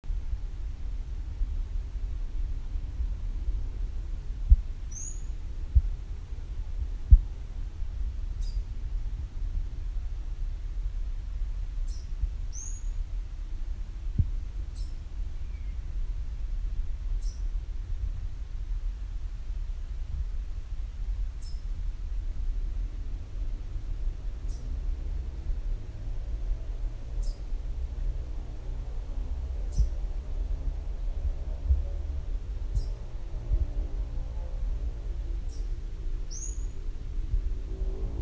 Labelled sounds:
Yellowish Flycatcher (Empidonax flavescens)
- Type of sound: call
- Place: Monteverde Cloudforest Reserve, Puntarenas, Costa Rica
- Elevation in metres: 1700
- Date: 2017-09-23 06:30